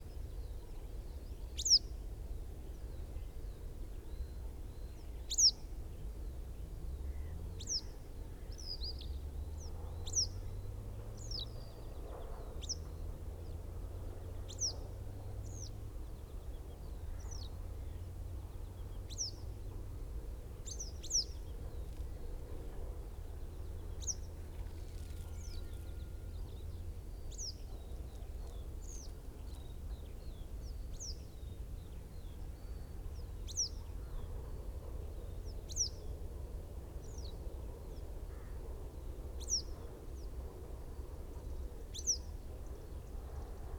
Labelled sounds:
Western Yellow Wagtail (Motacilla flava)
- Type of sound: call, flight call
- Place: Ryedale District (near Helperthorpe), North Yorkshire, England, United Kingdom
- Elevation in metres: 90
- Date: 2016-06-06 07:02
- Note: Yellow wagtail calls ... not filtered ... parabolic ... background noise